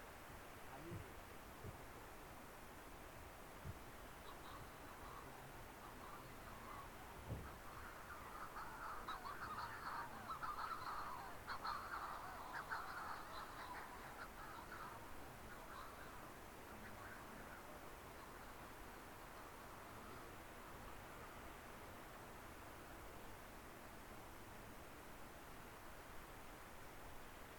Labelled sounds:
Manx Shearwater (Puffinus puffinus)
- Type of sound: song